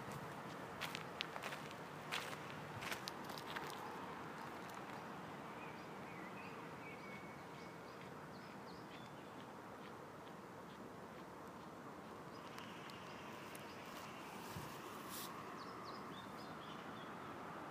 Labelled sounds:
European Pied Flycatcher (Ficedula hypoleuca)
- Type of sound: song
- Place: Nørre Campus (Tagensvej) (near København), København, Capital Region of Denmark, Denmark
- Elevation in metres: 10
- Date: 2018-05-20 07:15
- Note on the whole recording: Not seen. Pied Flycatcher?